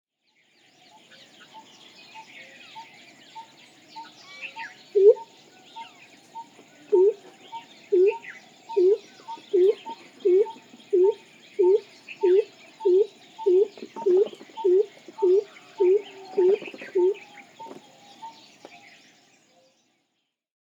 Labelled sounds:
Greater Coucal (Centropus sinensis)
- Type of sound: song
- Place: Yala National Park, Sri Lanka
- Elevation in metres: 20
- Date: 2014-05-31 08:30